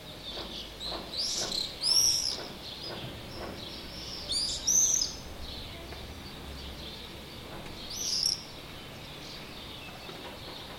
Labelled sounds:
Common Swift (Apus apus)
- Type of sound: flight call
- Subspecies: apus
- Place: Portugal São João (near Abrantes), Abrantes, Santarém District, Portugal
- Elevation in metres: 200
- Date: 2013-06-12 14:00